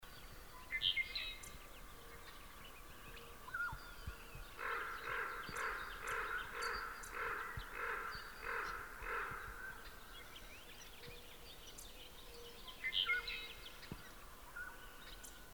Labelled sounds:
Red-winged Blackbird (Agelaius phoeniceus)
- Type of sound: song
- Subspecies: neutralis
- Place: Laguna Hanson, Sierra Juarez, Mexico
- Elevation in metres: 1600
- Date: 2008-05-12 07:20